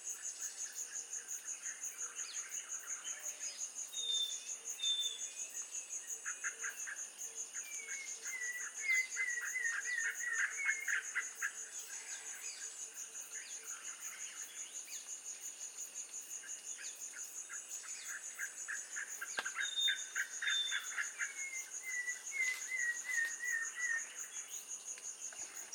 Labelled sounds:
Kemp's Longbill (Macrosphenus kempi)
- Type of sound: song